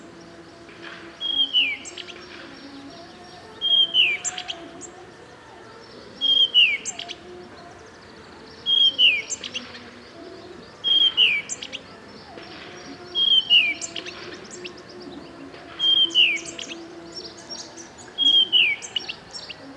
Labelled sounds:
Abyssinian Ground Thrush (Geokichla piaggiae)
- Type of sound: song
- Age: adult
- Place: Addis Ababa, Ethiopia
- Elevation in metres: 2300
- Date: 2023-05-04 09:00